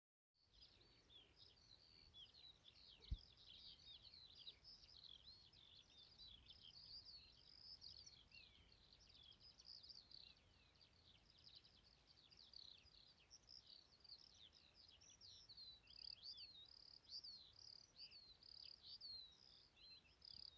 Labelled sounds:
Eurasian Skylark (Alauda arvensis)
- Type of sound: song
- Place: Casali del Manco, Province of Cosenza, Calabria, Italy
- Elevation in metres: 1500
- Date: 2021-05-01 16:30